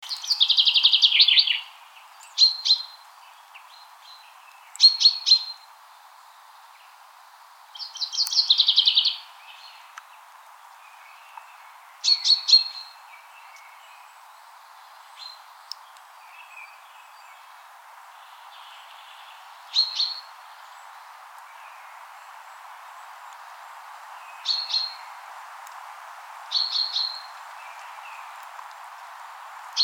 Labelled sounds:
Common Chaffinch (Fringilla coelebs)
- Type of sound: call, song
- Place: Siebentischwald, Augsburg, Bavarian Swabia, Bavaria, Germany
- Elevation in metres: 500
- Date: 2017-03-05 10:30
- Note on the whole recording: "call is 'Pink call' " -- in mixed forest - habi: 'negrbun1' ... at 00:37 min. and 00:57 min. are 4+5..syllable 'Pink calls here now see: ..my each week renewed opportunity download films of me in set-XC